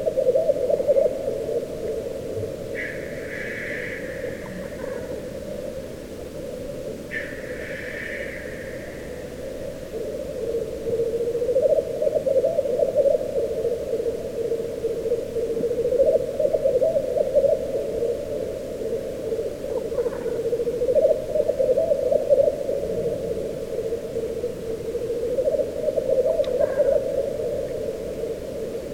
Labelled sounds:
Black Grouse (Lyrurus tetrix)
- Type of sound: song